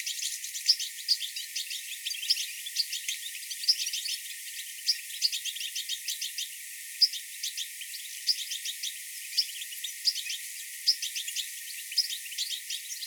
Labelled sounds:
European Goldfinch (Carduelis carduelis)
- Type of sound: call